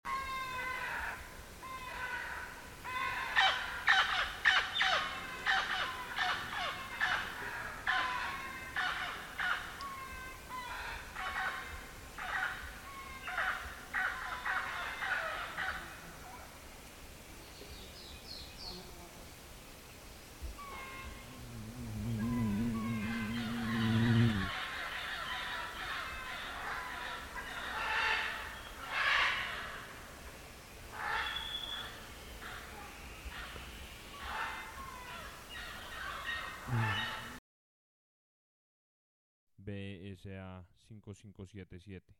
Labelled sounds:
Southern Mealy Amazon (Amazona farinosa)